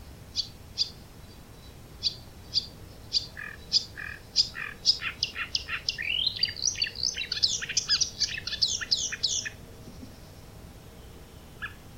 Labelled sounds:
Marsh Warbler (Acrocephalus palustris)
- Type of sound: song